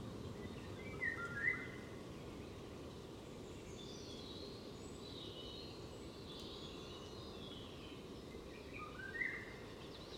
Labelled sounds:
Eurasian Golden Oriole (Oriolus oriolus)
- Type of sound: song
- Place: La Chapelle-des-Marais, Loire-Atlantique, Pays de la Loire, France
- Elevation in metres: 0
- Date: 2021-05-14 14:30